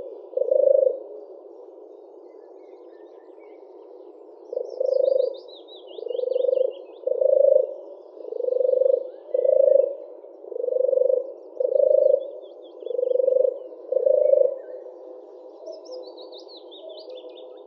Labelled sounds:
European Turtle Dove (Streptopelia turtur)
- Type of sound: song